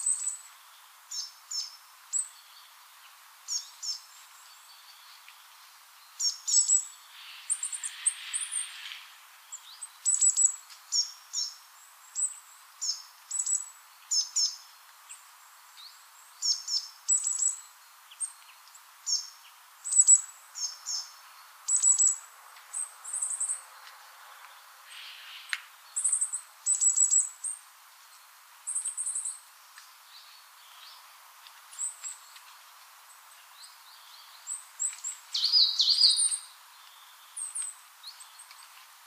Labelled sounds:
Coal Tit (Periparus ater)